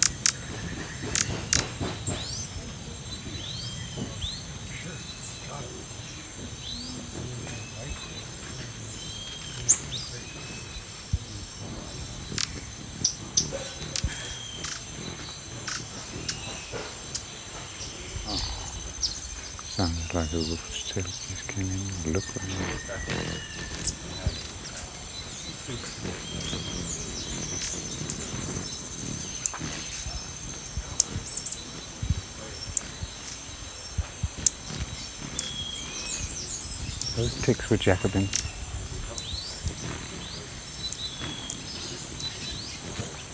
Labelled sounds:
Purple-chested Hummingbird (Polyerata rosenbergi)
- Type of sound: call